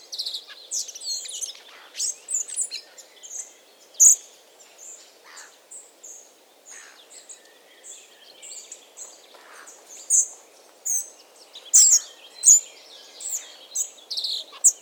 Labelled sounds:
Spotted Flycatcher (Muscicapa striata)
- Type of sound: song